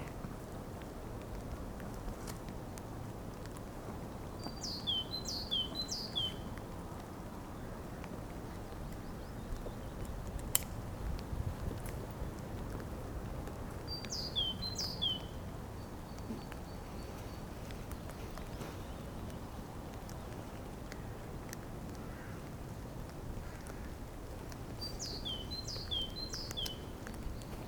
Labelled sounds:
Great Tit (Parus major)
- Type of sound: song